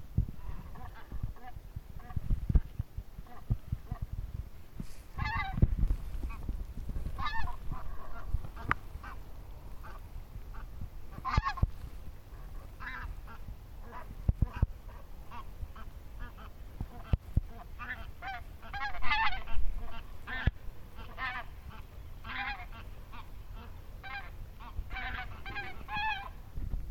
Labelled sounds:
Tundra Bean Goose (Anser serrirostris)